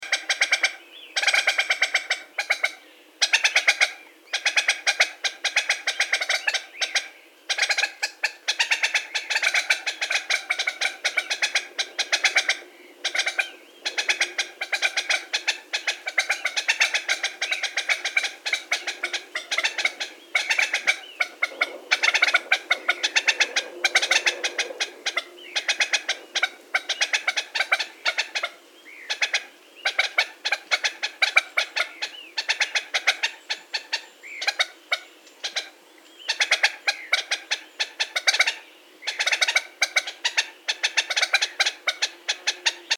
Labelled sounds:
Chestnut-throated Huet-huet (Pteroptochos castaneus)
- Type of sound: call
- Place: Lago Colbun, VII Region, Chile
- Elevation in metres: 0
- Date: 2010-02-03
- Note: response to playback; two or three birds vocalizing